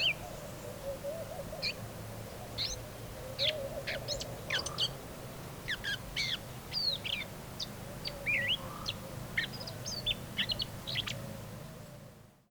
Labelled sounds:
Eurasian Blackcap (Sylvia atricapilla)
- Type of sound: subsong